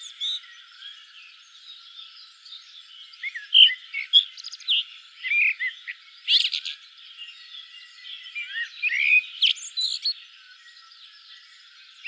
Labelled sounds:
Common Blackbird (Turdus merula)
- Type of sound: song